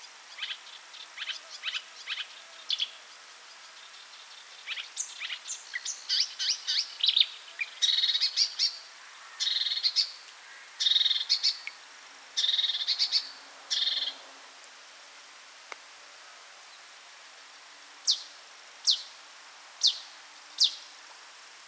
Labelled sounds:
Marsh Warbler (Acrocephalus palustris)
- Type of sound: song